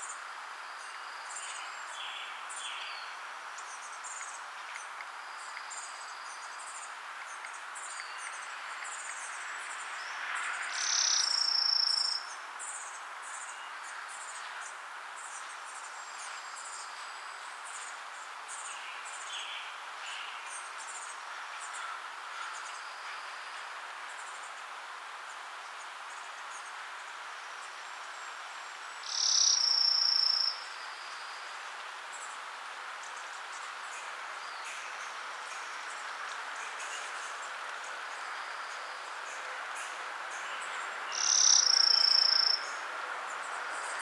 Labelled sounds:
Dark-eyed Junco (Junco hyemalis)
- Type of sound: song